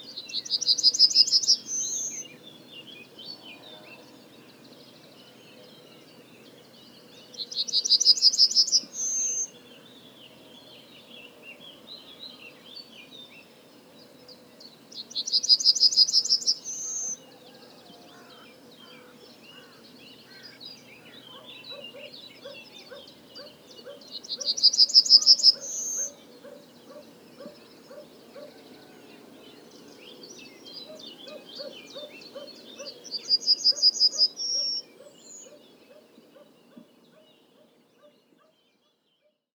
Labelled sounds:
Yellowhammer (Emberiza citrinella)
- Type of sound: song